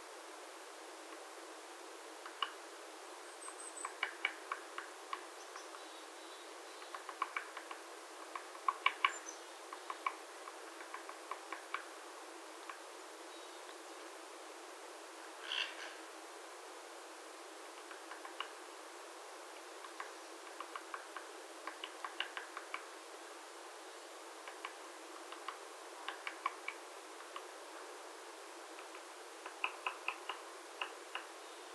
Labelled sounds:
Great Spotted Woodpecker (Dendrocopos major)